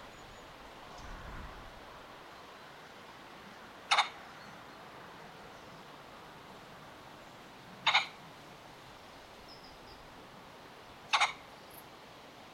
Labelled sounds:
Common Pheasant (Phasianus colchicus)
- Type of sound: call